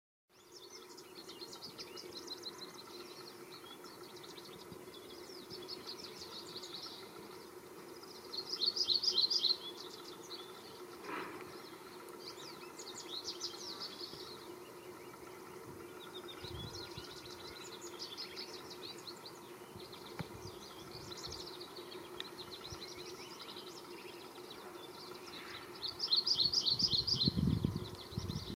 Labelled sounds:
MacGillivray's Warbler (Geothlypis tolmiei)
- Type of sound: song
- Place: Vancouver Island (near Victoria), Capital, British Columbia, Canada
- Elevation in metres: 70
- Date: 2021-05-15 12:30
- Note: Songs at 0:08 and 0:25